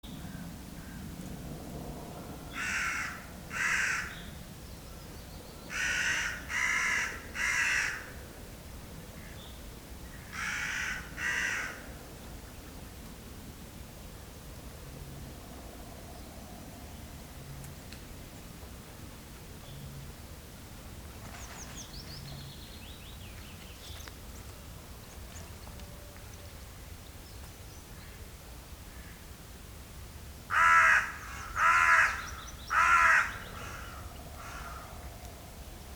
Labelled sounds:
Hooded Crow (Corvus cornix)
- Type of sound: call
- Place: Gornomariyskiy Rayon, Mari El Republic, Russian Federation
- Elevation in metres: 60
- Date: 2018-05-12 05:30